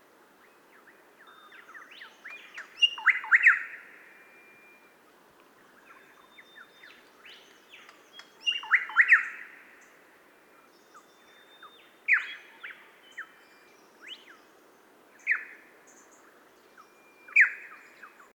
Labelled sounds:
Grey Shrikethrush (Colluricincla harmonica)
- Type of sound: song